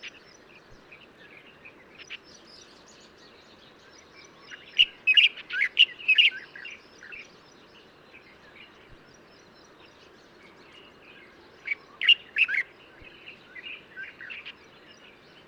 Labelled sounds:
Light-vented Bulbul (Pycnonotus sinensis)